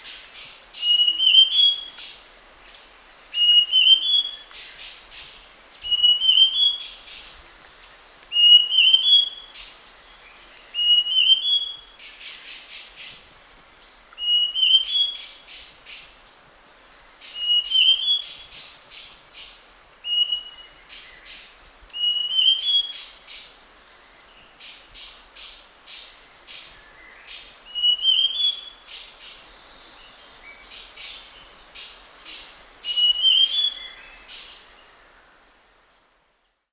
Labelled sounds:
Large Niltava (Niltava grandis)